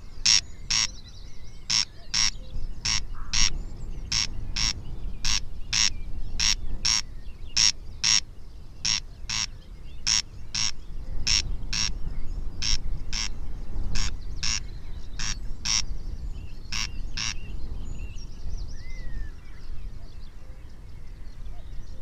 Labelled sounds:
Corn Crake (Crex crex)
- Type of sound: song